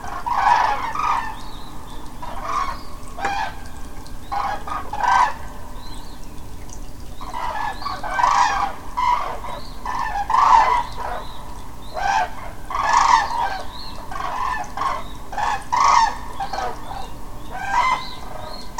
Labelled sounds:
Common Crane (Grus grus)